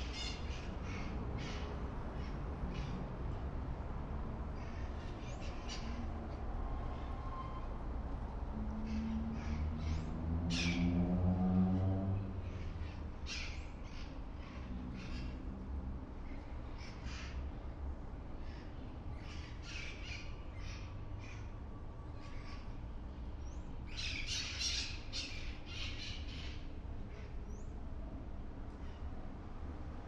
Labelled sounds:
Mitred Parakeet (Psittacara mitratus)
- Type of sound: call